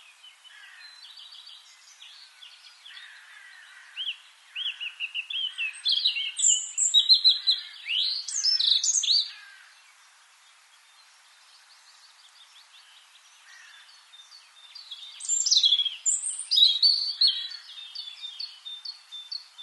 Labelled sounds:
European Robin (Erithacus rubecula)
- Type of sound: song